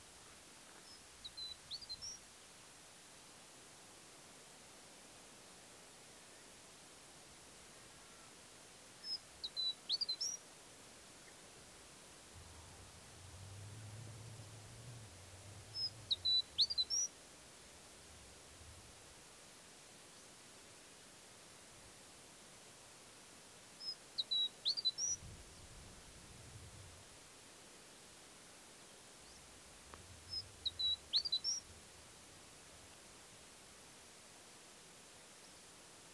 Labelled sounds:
Western Bristlebird (Dasyornis longirostris)
- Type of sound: song
- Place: Arpenteur Nature Reserve, Cheynes Beach, Western Australia, Australia
- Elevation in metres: 30
- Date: 2024-01-24 08:00
- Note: A single bird calling from heath near one of the fire trails